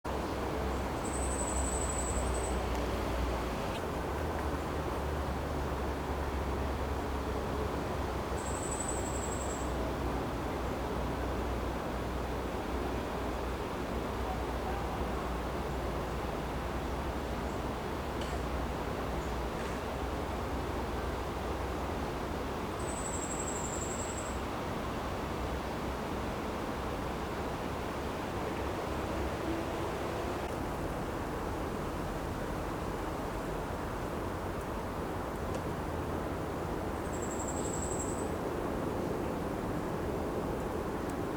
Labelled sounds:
Eurasian Wryneck (Jynx torquilla)
- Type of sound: begging call
- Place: Cheboksary, gorod Cheboksary, Республика Чувашская - Чувашия, Russian Federation
- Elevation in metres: 190
- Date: 2014-07-08 10:30